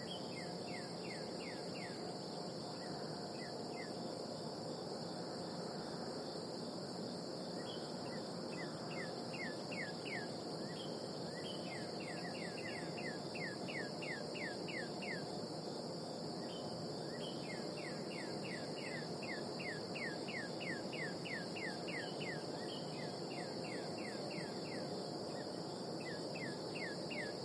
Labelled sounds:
Northern Cardinal (Cardinalis cardinalis)